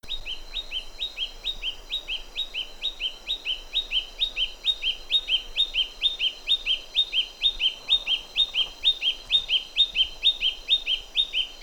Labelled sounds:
Little Spiderhunter (Arachnothera longirostra)
- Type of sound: song
- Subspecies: buettikoferi
- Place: Sarawak; Sri Aman Division, Batang Ai National Park, Lubang Baya field station, Malaysia
- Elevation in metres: 150
- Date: 2017-09-29 08:35
- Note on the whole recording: ridgeline above river in primary forest Field Number: SWK2017 JRS 31